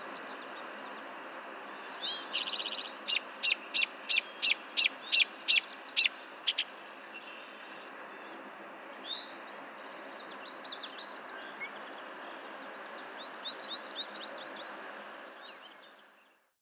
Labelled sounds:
Northern Mockingbird (Mimus polyglottos)
- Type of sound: song